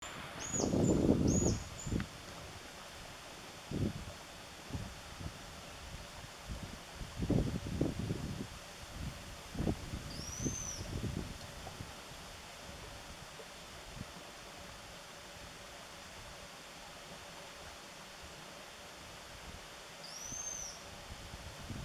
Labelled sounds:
Slaty-backed Chat-Tyrant (Ochthoeca cinnamomeiventris)
- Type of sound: call
- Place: Murillo, Tolima, Colombia
- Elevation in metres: 2900
- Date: 2014-11-18 10:00